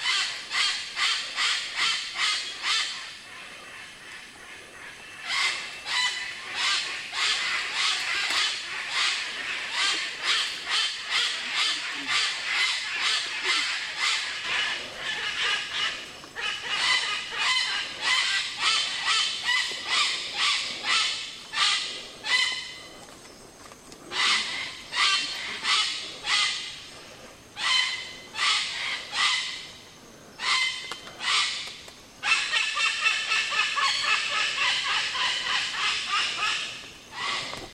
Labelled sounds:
Solomons Cockatoo (Cacatua ducorpsii)
- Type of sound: call, voices
- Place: Isaisao Resort near Suavanao, Isabel Province, Solomon Islands
- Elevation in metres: 40
- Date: 2014-09-17 17:30